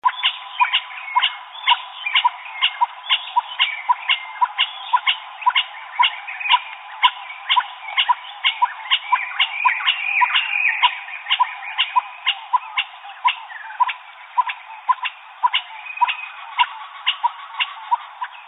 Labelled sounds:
Spot-flanked Barbet (Tricholaema lacrymosa)
- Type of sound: call
- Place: Paraa, Murchinson Falls National Park, NW Uganda, Uganda
- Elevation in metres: 800
- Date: 2011-07-09 18:03
- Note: Three bird sitting in the top of a tree in Euphorbia / Acacia co-dominated woodland